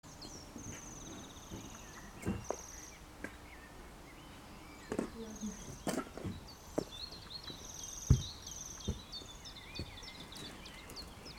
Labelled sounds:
Bohemian Waxwing (Bombycilla garrulus)
- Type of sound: song
- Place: Viktoriya, gorod Cheboksary, Chuvashia, Russian Federation
- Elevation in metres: 120
- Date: 2018-05-07 10:00